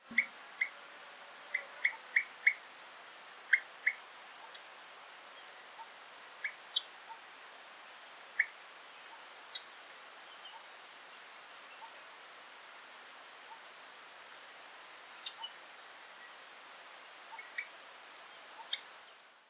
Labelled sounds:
Radde's Warbler (Phylloscopus schwarzi)
- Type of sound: call
- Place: Ban Khounkeo, Phou Hin Poun NPA, Khammouane, Laos
- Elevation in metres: 220
- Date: 2020-11-21 08:00
- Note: Only briefly glimpsed while feeding close to the ground in grasses and low bushes